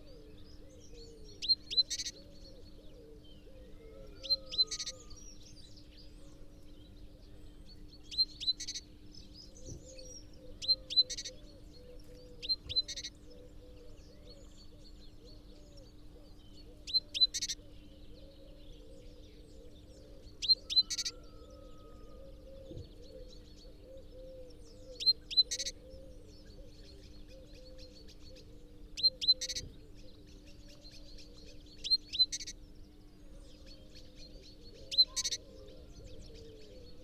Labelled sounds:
Great Tit (Parus major)
- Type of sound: call